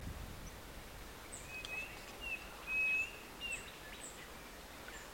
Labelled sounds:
Klaas's Cuckoo (Chrysococcyx klaas)
- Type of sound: song
- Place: Parc National de la Comoé, Comoé river., Ivory Coast
- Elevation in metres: 220
- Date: 2016-05-02 11:00